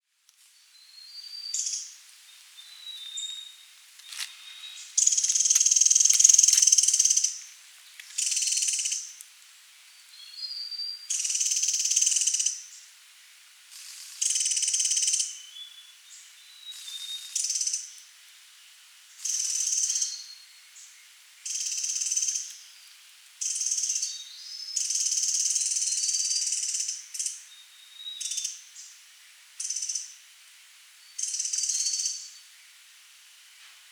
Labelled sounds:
Slaty-bellied Tesia (Tesia olivea)
- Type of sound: call
- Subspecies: chiangmaiensis
- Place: Upper Border Police Checkpoint, Doi Lang, Thailand
- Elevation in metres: 2000
- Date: 2021-12-25 11:30